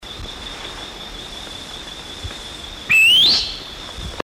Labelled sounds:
Chestnut-capped Piha (Lipaugus weberi)
- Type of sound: song
- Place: Reserva La Serrana (Vereda La Serrana), Anori, Antioquia, Colombia
- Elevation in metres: 1800
- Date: 2000-06-05 16:00